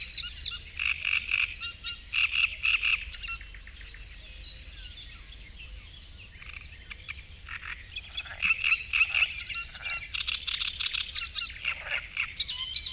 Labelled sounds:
Marsh Frog (Pelophylax ridibundus)
- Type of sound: advertisement call